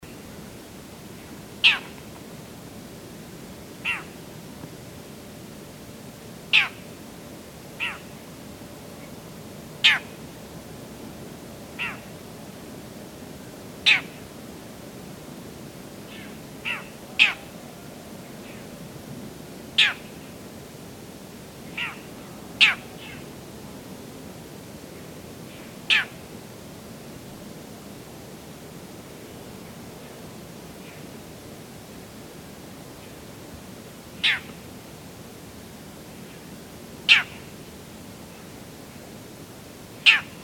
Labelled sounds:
Long-tailed Mockingbird (Mimus longicaudatus)
- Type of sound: call
- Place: Guayas: 2.3 km E Pacoa, Ecuador
- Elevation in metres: 70
- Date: 2021-08-24 06:03